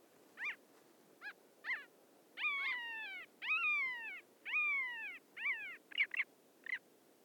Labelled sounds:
Long-tailed Jaeger (Stercorarius longicaudus)
- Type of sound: call
- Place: Stortjärnen, Ljungdalen, Jämtland, Sweden
- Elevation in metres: 850
- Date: 2015-07-01 21:44
- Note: Calls from the same birds as in XC294731, this time flying